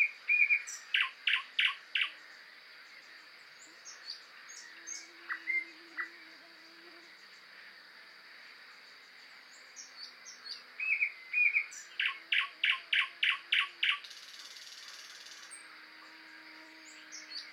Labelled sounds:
Thrush Nightingale (Luscinia luscinia)
- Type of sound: song